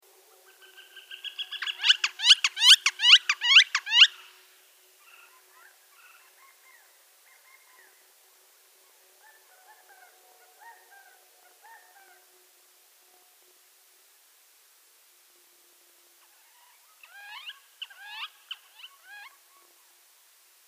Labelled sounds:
Gilded Flicker (Colaptes chrysoides)
- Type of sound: call, song
- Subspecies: brunnescens
- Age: adult
- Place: Jaraguay, Ensenada, Baja California, Mexico
- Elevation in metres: 700
- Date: 2021-04-19 06:19
- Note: pair present, song and whickering briefly